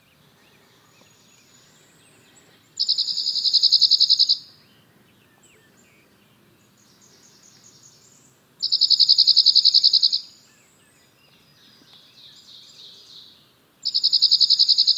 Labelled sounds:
Dark-eyed Junco (Junco hyemalis)
- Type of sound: song
- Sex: male
- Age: adult
- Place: Temple, Hillsborough County, New Hampshire, United States
- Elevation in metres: 600
- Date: 2021-07-05 10:00